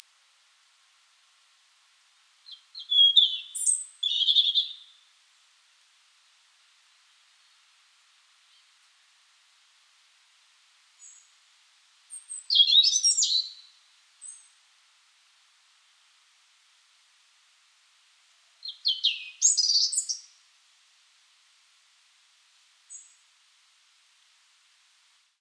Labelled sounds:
European Robin (Erithacus rubecula)
- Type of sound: song
- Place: Frankfurt am Main, Darmstadt, Hessen, Germany
- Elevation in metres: 140
- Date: 2018-11-17 07:00